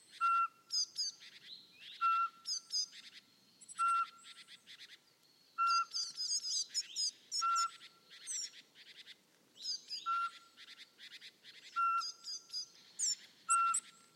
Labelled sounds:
Eurasian Pygmy Owl (Glaucidium passerinum)
- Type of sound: song
- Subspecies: passerinum
- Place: Sainte-Croix, Jura-Nord vaudois, Vaud, Switzerland
- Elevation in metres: 1200
- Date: 2017-02-25 17:30